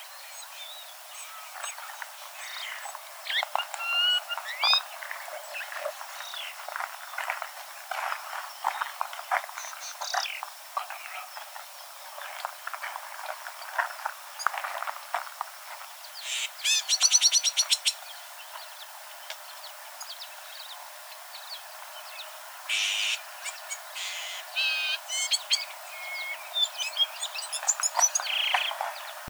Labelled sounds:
Blue-capped Cordon-bleu (Uraeginthus cyanocephalus)
- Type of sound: song